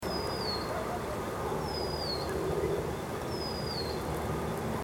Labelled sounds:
Band-winged Nightjar (Systellura longirostris)
- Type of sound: song
- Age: adult
- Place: Cajicá, Cajicá, Cundinamarca, Colombia
- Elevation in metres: 2600
- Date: 2020-09-03 16:30